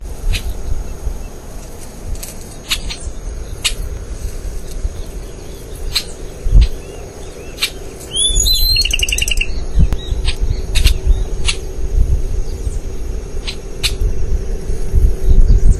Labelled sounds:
Scarlet-headed Blackbird (Amblyramphus holosericeus)
- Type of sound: song
- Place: Valizas- Rocha, Uruguay
- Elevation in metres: 0
- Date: 2013-01-23 18:30